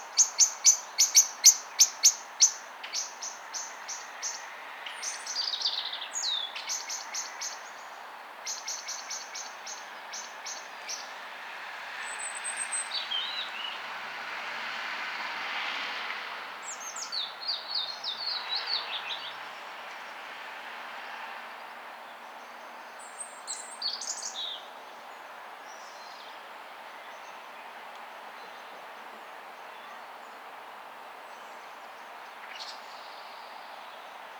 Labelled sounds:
European Robin (Erithacus rubecula)